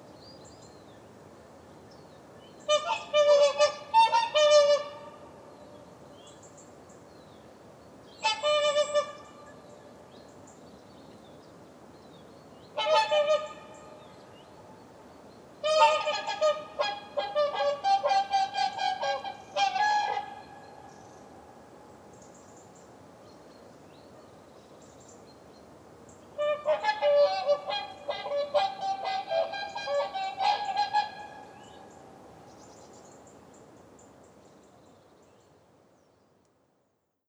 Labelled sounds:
Whooper Swan (Cygnus cygnus)
- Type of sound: call